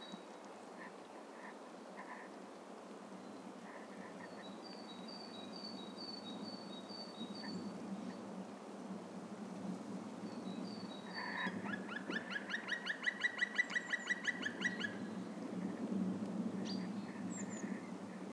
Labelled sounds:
Black Woodpecker (Dryocopus martius)